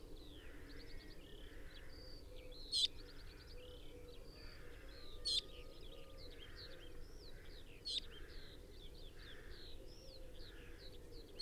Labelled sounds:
Corn Bunting (Emberiza calandra)
- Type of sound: call
- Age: adult
- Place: Ryedale District, (near West Lutton), North Yorkshire, England, United Kingdom
- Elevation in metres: 90
- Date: 2019-06-23 07:20
- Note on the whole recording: Corn bunting call ... not filtered ... parabolic ... background noise